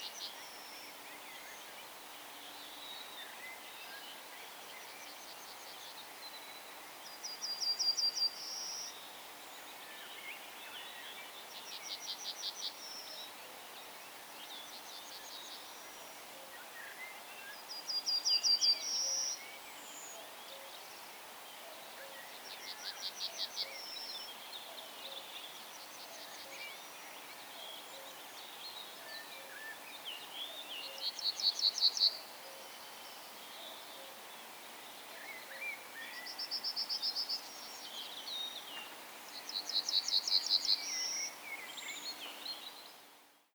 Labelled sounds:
Yellowhammer (Emberiza citrinella)
- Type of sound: song